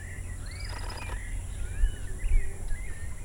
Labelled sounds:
Tropical Kingbird (Tyrannus melancholicus)
- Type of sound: song
- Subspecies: satrapa
- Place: Cano Negro, Costa Rica
- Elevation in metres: 20
- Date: 2022-04-15 17:00